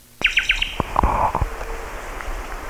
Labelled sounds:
Scrub Blackbird (Dives warczewiczi)
- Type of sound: call?
- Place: Jorupe Reserve, east of Macara, Loja, Ecuador
- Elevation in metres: 600
- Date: 1996-11-18